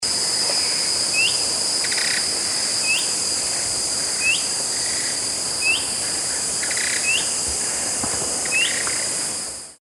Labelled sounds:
Slender-footed Tyrannulet (Zimmerius gracilipes)
- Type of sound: call
- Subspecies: gracilipes
- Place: Sucumbíos: 'Sacha Lodge', n bank Río Napo, Ecuador
- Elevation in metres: 230
- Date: 1996-01-29 06:30